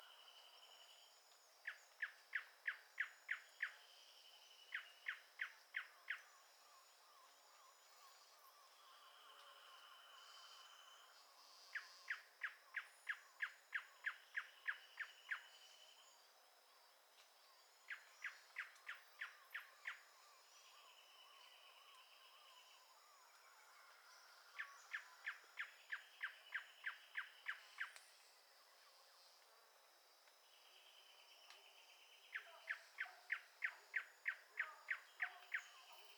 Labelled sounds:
Southern White-fringed Antwren (Formicivora grisea)
- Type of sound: song
- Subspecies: grisea
- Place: Reserva Biologica do Gurupi, Brazil
- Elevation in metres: 190
- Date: 2013-07-13 07:00
- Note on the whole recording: Habitat: capoeira